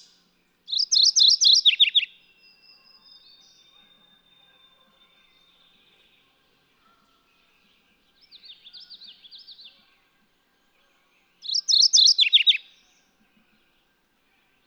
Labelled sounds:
Mourning Warbler (Geothlypis philadelphia)
- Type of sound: song